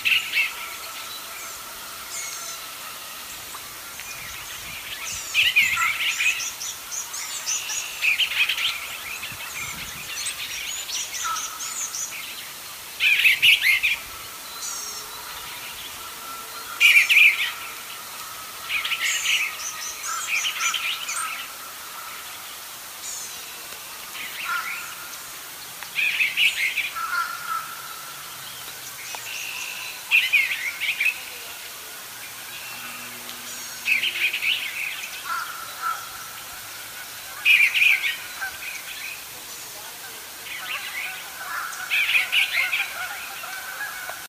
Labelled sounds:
Eastern Bluebird (Sialia sialis)
- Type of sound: song